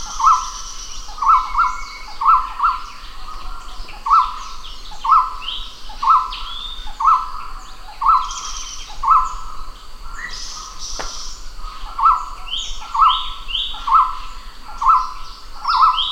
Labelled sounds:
Golden-throated Barbet (Psilopogon franklinii)
- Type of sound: song